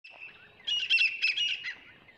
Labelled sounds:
Crested Francolin (Ortygornis sephaena)
- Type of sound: song
- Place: Zange Gate, Mkomazi NP, Tanzania
- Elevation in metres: 1000
- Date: 2020-10-17 6:34
- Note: heard calling in burnt grasslands with bushes